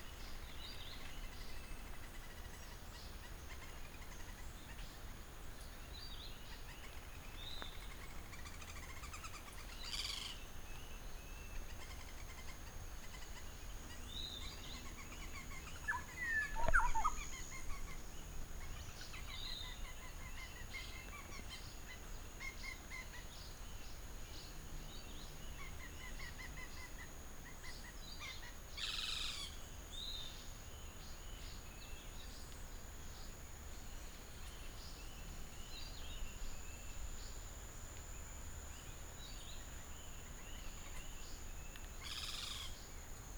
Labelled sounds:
Boat-billed Flycatcher (Megarynchus pitangua)